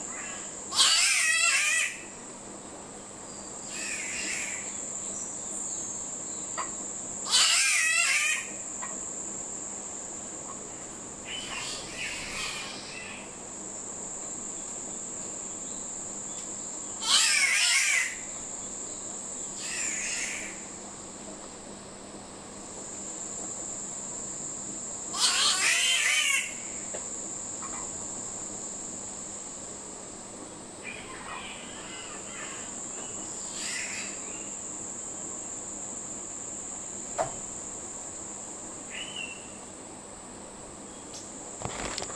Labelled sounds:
Spotted Catbird (Ailuroedus maculosus)
- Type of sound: call